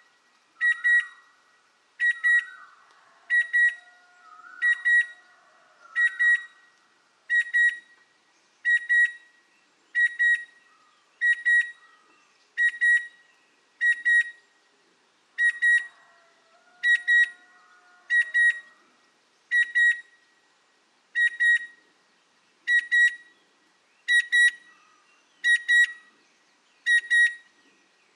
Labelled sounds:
Chestnut-winged Cuckoo (Clamator coromandus)